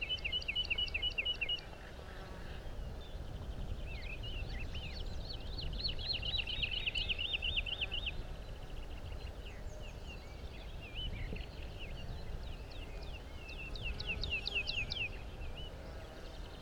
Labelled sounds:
Woodlark (Lullula arborea)
- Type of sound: song